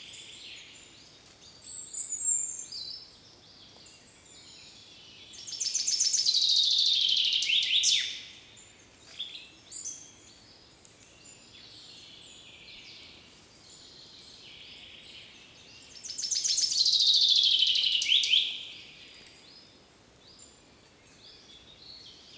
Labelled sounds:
Common Chaffinch (Fringilla coelebs)
- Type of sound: song